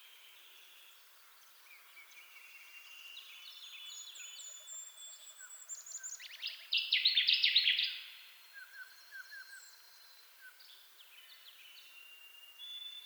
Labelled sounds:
Connecticut Warbler (Oporornis agilis)
- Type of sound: song